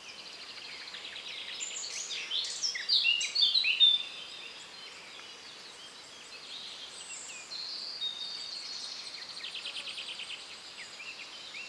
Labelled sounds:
Eurasian Blackcap (Sylvia atricapilla)
- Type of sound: song